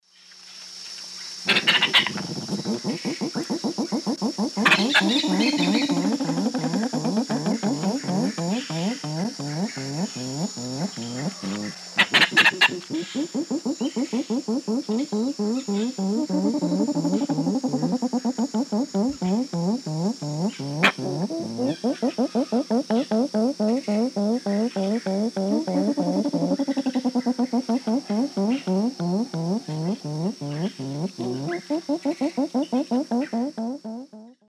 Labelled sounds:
Grey-winged Trumpeter (Psophia crepitans)
- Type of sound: song
- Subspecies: napensis
- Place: Sucumbíos: 'La Selva Jungle Lodge', n bank Río Napo, Ecuador
- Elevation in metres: 220
- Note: Moore et al. 2013: Bird Sounds of Ecuador DVD 2 domesticated birds